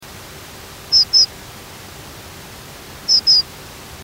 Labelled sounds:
Dunnock (Prunella modularis)
- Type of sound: call
- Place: Bloemendaal, Bloemendaal, Noord-Holland, Netherlands
- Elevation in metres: 10
- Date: 1990-09-14 07:00